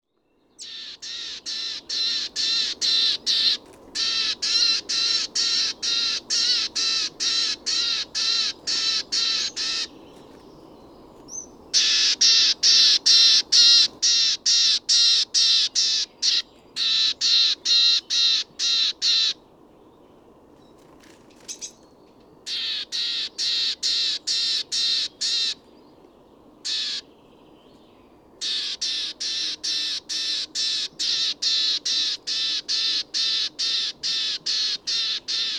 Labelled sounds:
Willow Tit (Poecile montanus)
- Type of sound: alarm call
- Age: adult
- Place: Skårby, Salem, Stockholms län, Sweden
- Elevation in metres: 40
- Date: 2021-04-11 09:44
- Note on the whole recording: Recorded with Zoom H5, Telinga Parabola with Telinga Stereo Microphone 2019